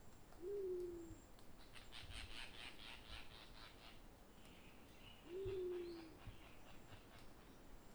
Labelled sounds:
White Tern (Gygis alba)
- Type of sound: call, flight call
- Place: Rota, Rota Island, Micronesia
- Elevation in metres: 170
- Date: 2018-05-02 07:30